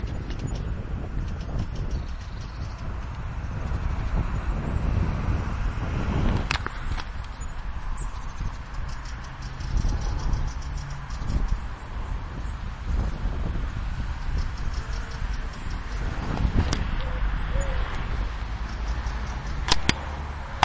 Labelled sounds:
Fieldfare (Turdus pilaris)
- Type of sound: begging call, call
- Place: Gmina Kęty (near Kęty), Powiat oświęcimski, Małopolskie, Poland
- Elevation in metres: 280
- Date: 2021-05-20 19:15